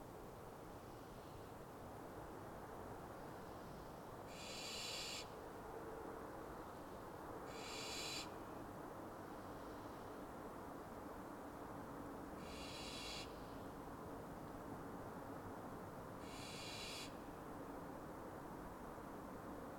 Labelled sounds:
Western Barn Owl (Tyto alba)